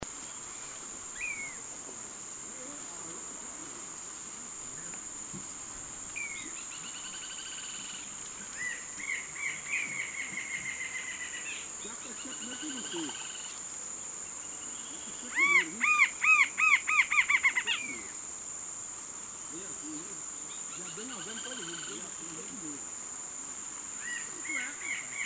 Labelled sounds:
Rufous-winged Antshrike (Thamnophilus torquatus)
- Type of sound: song
- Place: São Francisco do Conde, Bahia, Brazil
- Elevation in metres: 0
- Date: 2001-11-25 07:56
- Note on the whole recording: Rio Traripe - scrub behind mangroves - two birds singing